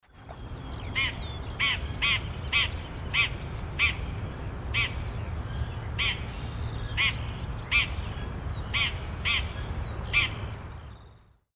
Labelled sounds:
Red-backed Shrike (Lanius collurio)
- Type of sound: call
- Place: Berlin, Berlin, Germany
- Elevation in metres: 70
- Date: 2013-05-01 00:00